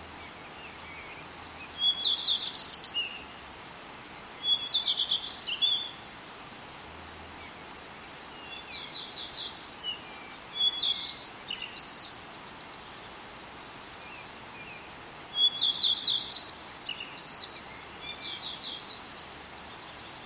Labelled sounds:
Common Redstart (Phoenicurus phoenicurus)
- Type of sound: duo of 2 males near in the same site